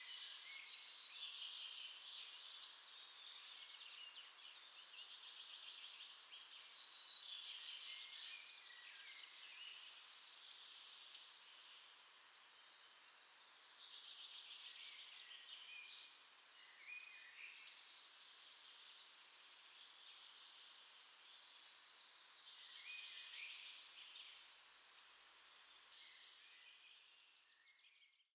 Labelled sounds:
Goldcrest (Regulus regulus)
- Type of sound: song